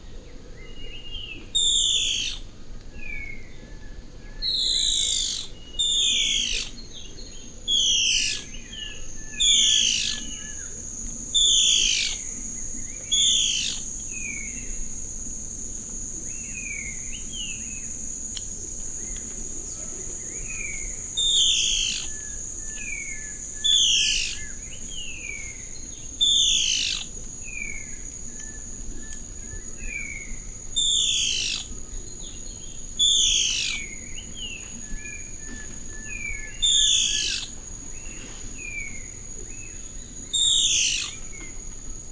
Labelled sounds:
Black-spotted Bare-eye (Phlegopsis nigromaculata)
- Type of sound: call
- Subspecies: bowmani
- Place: Tapirapé Aquirí National Forest, Brazil
- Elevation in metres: 220
- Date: 2021-08-10 08:00